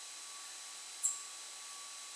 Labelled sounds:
Song Thrush (Turdus philomelos)
- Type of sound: nocturnal flight call
- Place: Hov, Uppsala, Uppsala län, Sweden
- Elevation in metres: 30
- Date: 2021-09-27 02:56